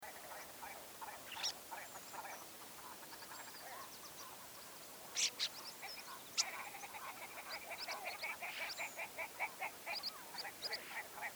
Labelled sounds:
Common Starling (Sturnus vulgaris)
- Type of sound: flight call
- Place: Harden Quarries, Penistone, South Yorkshire, England, United Kingdom
- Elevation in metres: 400
- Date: 2016-10-29 08:00